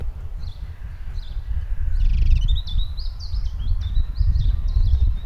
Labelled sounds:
Common Chiffchaff (Phylloscopus collybita)
- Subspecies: tristis
- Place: Jastarnia, Powiat pucki, Pomorskie, Poland
- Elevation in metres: 0
- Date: 2021-06-03 11:30